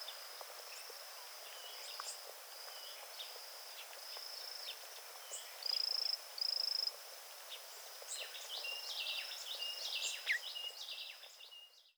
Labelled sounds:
Large-billed Seed Finch (Sporophila crassirostris)
- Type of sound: call